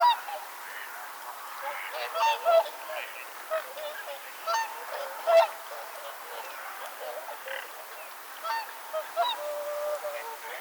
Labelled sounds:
Whooper Swan (Cygnus cygnus)
- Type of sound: call, duet
- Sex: female, male
- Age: adult, juvenile
- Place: Stauwurzel O Apfeldorf, Landsberg am Lech, Oberbayern, Bayern, Germany
- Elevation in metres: 650
- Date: 2022-12-26 11:35
- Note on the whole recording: more than 100 Whooper Swans, adults with 12 juv., are no gathered here. This morning they don't stop calling